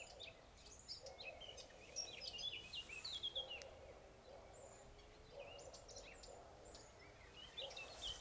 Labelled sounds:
Eurasian Blackcap (Sylvia atricapilla)
- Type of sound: begging call, call, song
- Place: Sorgente del Cantaro, Rieti, Provincia di Rieti, Lazio, Italy
- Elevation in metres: 400
- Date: 2020-04-27 19:00
- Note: Recorded near a dense canopy along a water spring. Ideas on the series of short "chip-chirp" sounds, often heard in couples? Maybe Hirundo rustica? Edit: resolved as Sylvia atricapilla begging calls